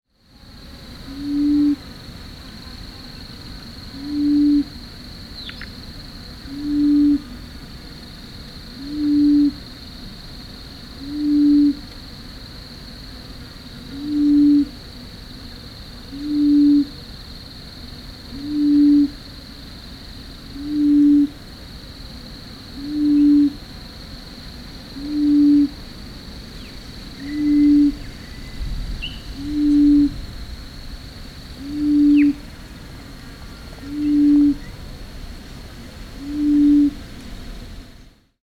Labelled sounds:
Common Bronzewing (Phaps chalcoptera)
- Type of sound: song
- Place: Nombinnie Nature Reserve, New South Wales, Australia
- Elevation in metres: 160
- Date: 2021-10-07 08:00